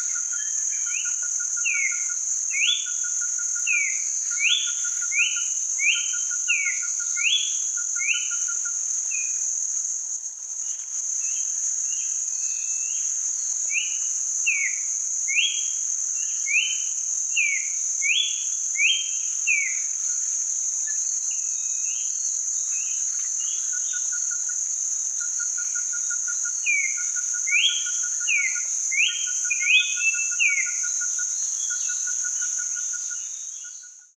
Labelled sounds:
Slender-billed Greenbul (Stelgidillas gracilirostris)